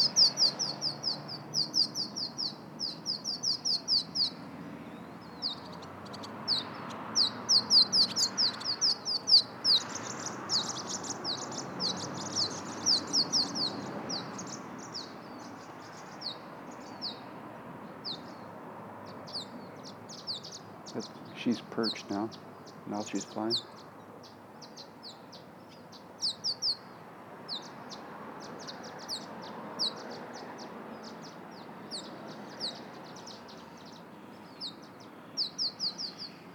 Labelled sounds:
Violet-green Swallow (Tachycineta thalassina)
- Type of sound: alarm call